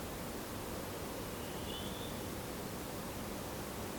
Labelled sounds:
Water Rail (Rallus aquaticus)
- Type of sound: nocturnal flight call
- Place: Nijmegen, Nijmegen, Gelderland, Netherlands
- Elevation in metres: 10
- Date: 2023-04-08 04:00